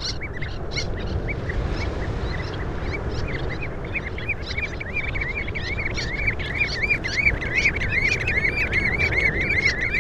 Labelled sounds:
Common Ringed Plover (Charadrius hiaticula)